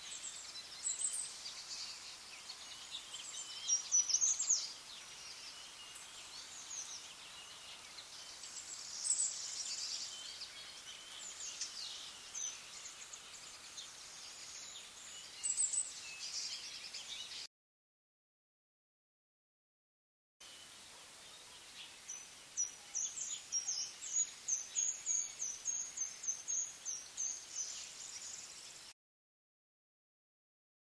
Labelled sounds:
Short-toed Treecreeper (Certhia brachydactyla)